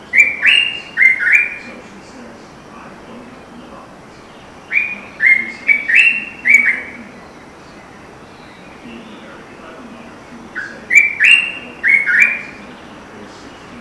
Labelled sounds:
Dark-capped Bulbul (Pycnonotus tricolor)
- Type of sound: song